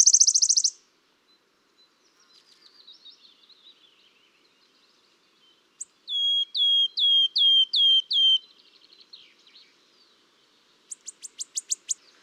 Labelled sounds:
Wood Warbler (Phylloscopus sibilatrix)
- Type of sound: song